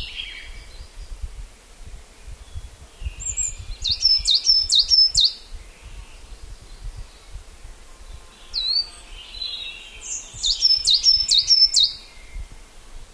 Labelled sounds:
Coal Tit (Periparus ater)